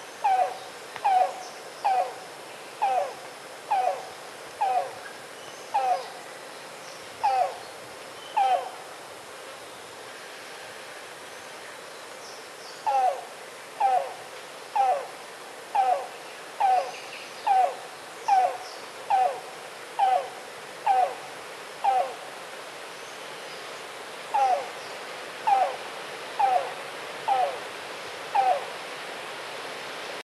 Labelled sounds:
Pearly-breasted Cuckoo (Coccyzus euleri)
- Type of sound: song